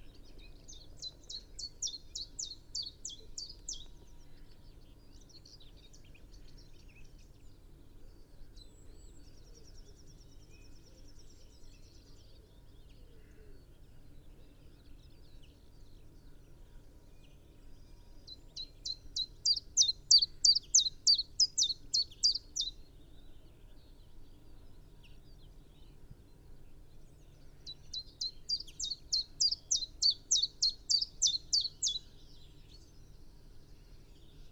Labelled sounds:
Common Chiffchaff (Phylloscopus collybita)
- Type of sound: song
- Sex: male
- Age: adult
- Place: Ryedale District (near West Lutton), North Yorkshire, England, United Kingdom
- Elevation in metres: 110
- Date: 2023-05-01 06:58